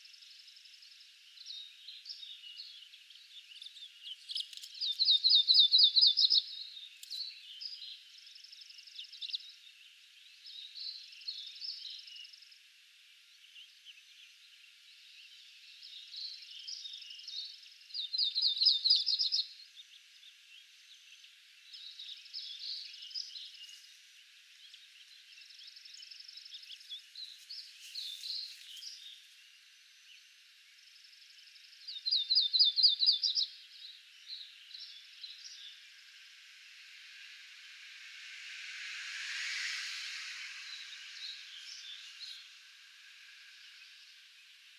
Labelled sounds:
Audubon's Warbler (Setophaga auduboni)
- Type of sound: song